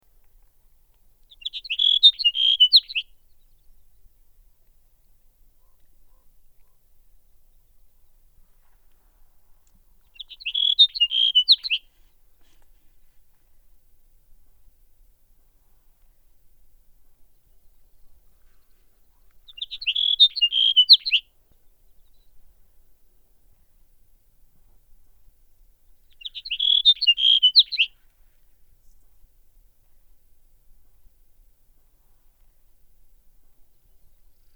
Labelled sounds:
Sagebrush Sparrow (Artemisiospiza nevadensis)
- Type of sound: song
- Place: Mesa CR 2, Mesa Co., Colorado, United States
- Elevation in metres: 1300
- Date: 2011-04-27 10:00